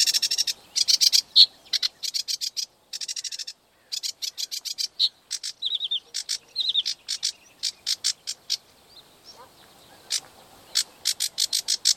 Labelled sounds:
Sedge Warbler (Acrocephalus schoenobaenus)
- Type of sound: song